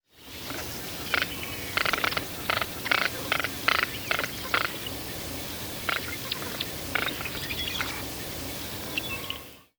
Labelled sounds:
Cinnamon Teal (Spatula cyanoptera)
- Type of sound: call
- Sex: male
- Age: adult
- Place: San Luis National Wildlife Refuge, Los Banos, Merced County, California, United States
- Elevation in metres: 30
- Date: 2022-04-02 08:55
- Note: calls from a flock of four